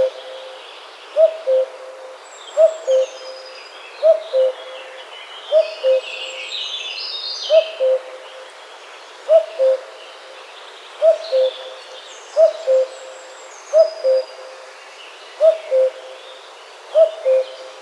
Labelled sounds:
Common Cuckoo (Cuculus canorus)
- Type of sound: song